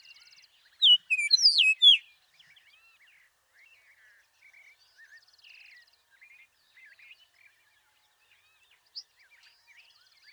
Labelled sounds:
Eastern Meadowlark (Sturnella magna)
- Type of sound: song
- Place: San Pablo Etla, San Pablo Etla, Oaxaca, Mexico
- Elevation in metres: 1700
- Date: 2021-05-04 08:30